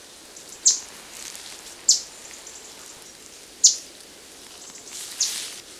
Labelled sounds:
American Yellow Warbler (Setophaga aestiva)
- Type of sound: call
- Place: Arrondissement de Brest (near Ouessant), Finistère, Bretagne, France
- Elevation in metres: 20
- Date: 2023-10-08 08:30
- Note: 2nd record for France